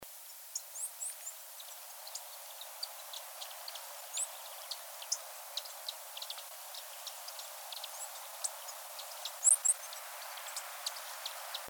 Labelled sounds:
Many-colored Chaco Finch (Saltatricula multicolor)
- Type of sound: call
- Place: Agua Blanca, Santa Cruz, Bolivia
- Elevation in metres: 500
- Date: 2001-09-25 08:30